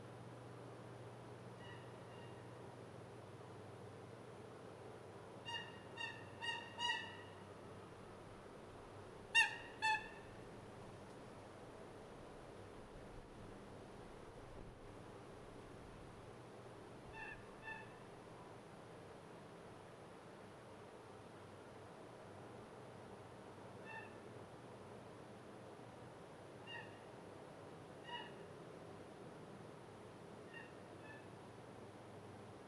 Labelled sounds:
Eurasian Coot (Fulica atra)
- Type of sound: nocturnal flight call
- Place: Dunkerque, Nord, Hauts-de-France, France
- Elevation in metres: 10
- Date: 2020-05-03 00:38